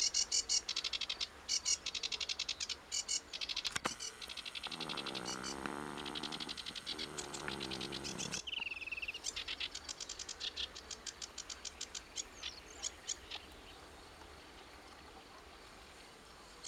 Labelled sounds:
Sedge Warbler (Acrocephalus schoenobaenus)
- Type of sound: song